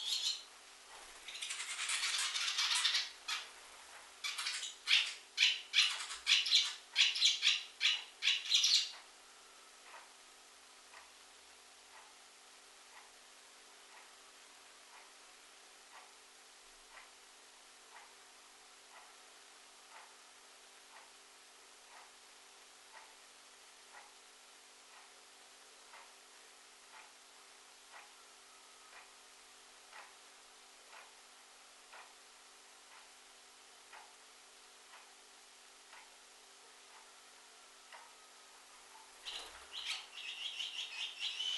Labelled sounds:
Barn Swallow (Hirundo rustica)